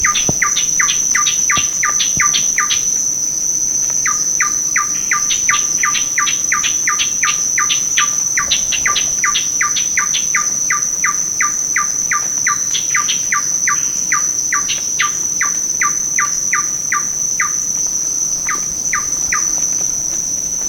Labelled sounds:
Grey-cheeked Tit-Babbler (Mixornis flavicollis)
- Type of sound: song
- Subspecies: prillwitzi
- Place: Kangayan, Sumenep Regency, East Java, Indonesia
- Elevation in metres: 40
- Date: 2010-12-19 05:37
- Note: see remarks under XC284398